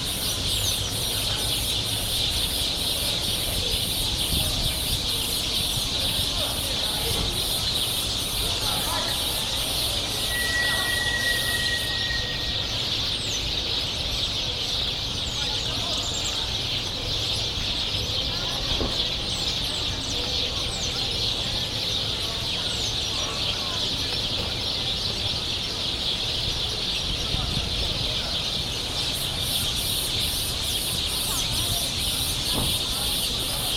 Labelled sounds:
House Sparrow (Passer domesticus)
- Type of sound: call